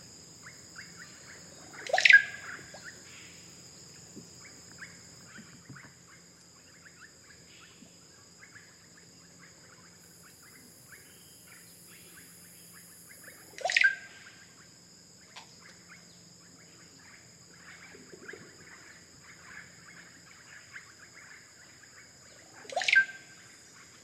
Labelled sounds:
Russet-backed Oropendola (Psarocolius angustifrons)
- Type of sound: song
- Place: Isla Yarina, Rio Napo, Loreto, Peru
- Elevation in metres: 80
- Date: 2015-05-24 09:30